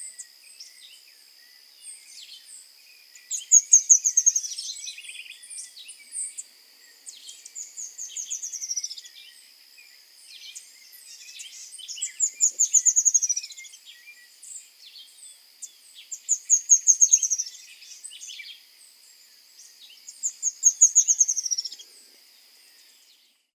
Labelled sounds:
Red-faced Spinetail (Cranioleuca erythrops)
- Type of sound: song